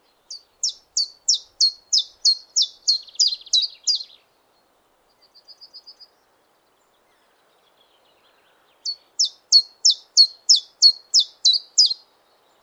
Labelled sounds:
Common Chiffchaff (Phylloscopus collybita)
- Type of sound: song